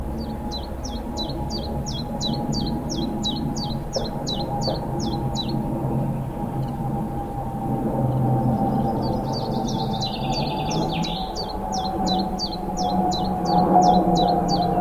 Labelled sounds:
Common Chiffchaff (Phylloscopus collybita)
- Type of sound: song
- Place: Oostduinen, Meijendel, Den Haag, Netherlands
- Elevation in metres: 0
- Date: 2011-04-25 14:00